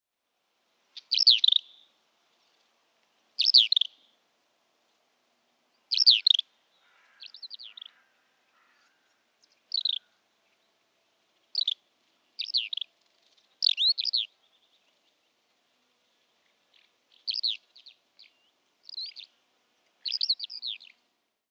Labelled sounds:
Eurasian Skylark (Alauda arvensis)
- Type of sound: flight call
- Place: Djäkneböle, Umeå, Västerbottens län, Sweden
- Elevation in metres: 40
- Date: 2022-07-31 06:00